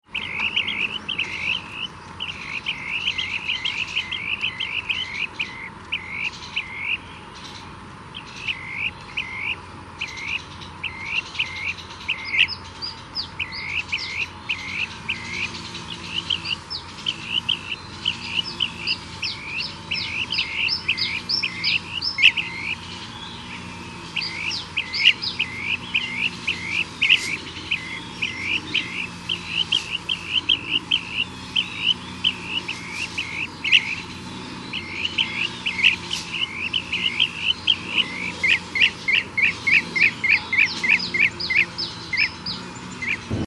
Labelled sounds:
Blue-throated Bee-eater (Merops viridis)
- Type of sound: call
- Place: Singapore Botanic Gardens, Singapore
- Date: 2009-07-07
- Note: Call from 2 juvenil and 1 adult par